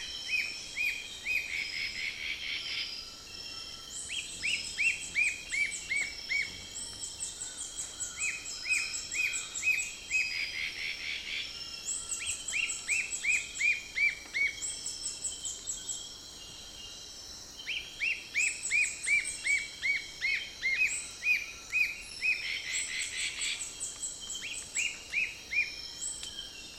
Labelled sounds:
Pearly Antshrike (Megastictus margaritatus)